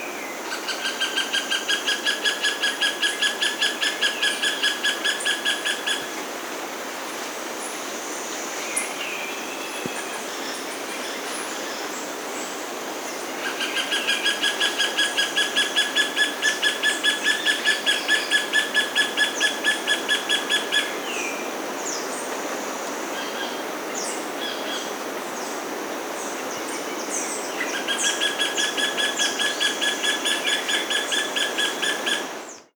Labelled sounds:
Stripe-cheeked Woodpecker (Piculus callopterus)
- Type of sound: call, song
- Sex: male
- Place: Garduk Lodge, Guna Yala Comarca, Panama
- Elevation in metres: 420
- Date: 2019-02-05 11:30